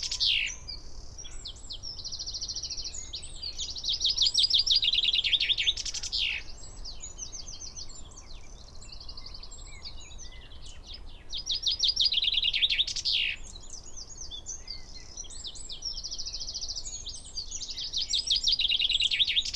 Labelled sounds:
Common Chaffinch (Fringilla coelebs)
- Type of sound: song